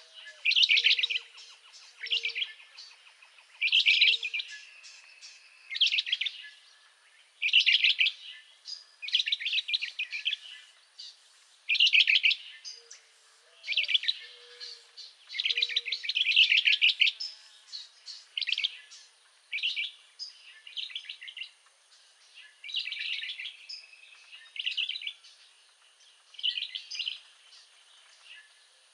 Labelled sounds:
Crissal Thrasher (Toxostoma crissale)
- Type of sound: call